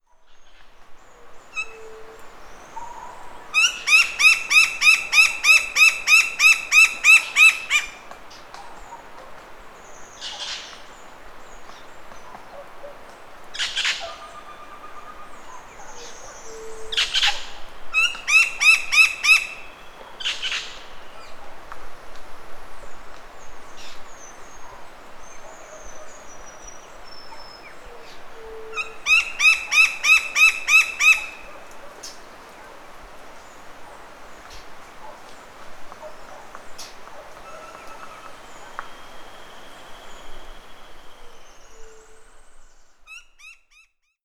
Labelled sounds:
Helmeted Woodpecker (Celeus galeatus)
- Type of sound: song
- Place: Salto Encantado Provincial Park, Misiones, Argentina
- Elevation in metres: 460
- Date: 2013-08-16 07:30